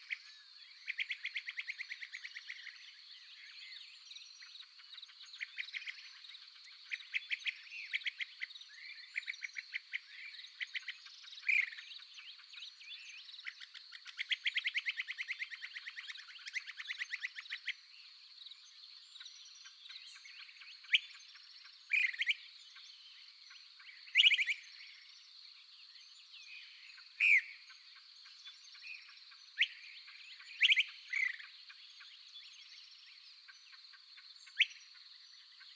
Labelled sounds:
Brown-crested Flycatcher (Myiarchus tyrannulus)
- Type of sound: call